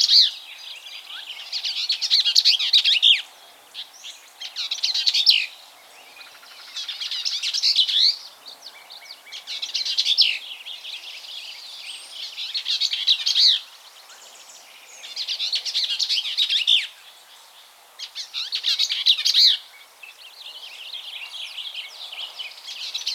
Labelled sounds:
Bell's Vireo (Vireo bellii)
- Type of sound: song